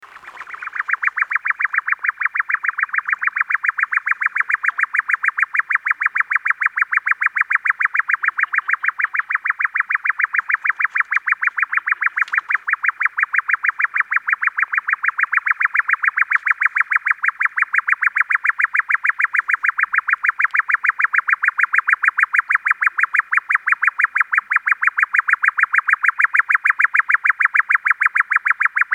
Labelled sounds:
Slender-tailed Nightjar (Caprimulgus clarus)
- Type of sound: song
- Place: Bilen Lodge, Ethiopia
- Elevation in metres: 800
- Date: 2014-12-22 19:00
- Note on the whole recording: natural vocalization; songs from a bird perched on the ground on an open savanna with gravely soil